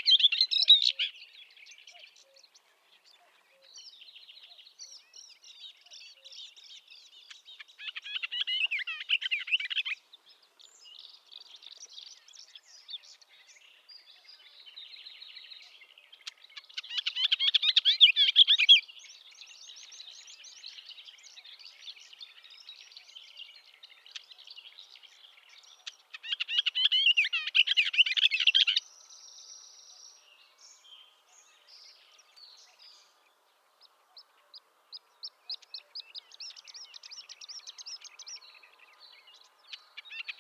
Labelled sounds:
Booted Warbler (Iduna caligata)
- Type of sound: song